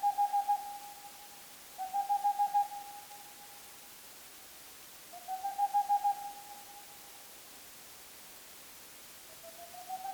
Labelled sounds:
Boreal Owl (Aegolius funereus)